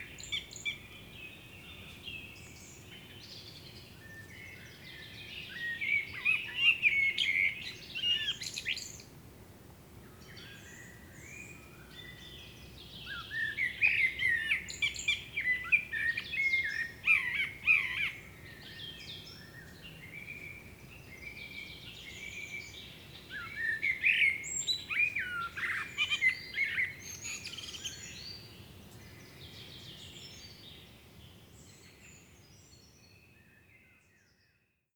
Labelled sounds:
Common Blackbird (Turdus merula)
- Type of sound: song